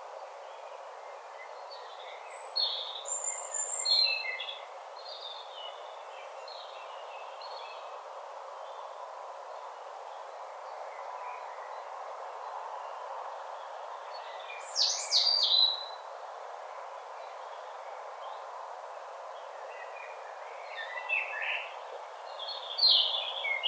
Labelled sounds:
European Robin (Erithacus rubecula)
- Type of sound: song